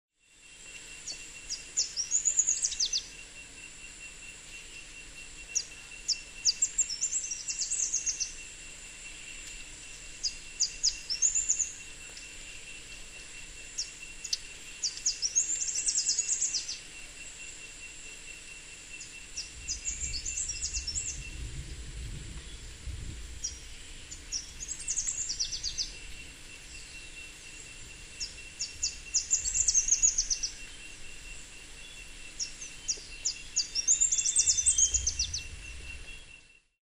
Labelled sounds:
Olive-bellied Sunbird (Cinnyris chloropygius)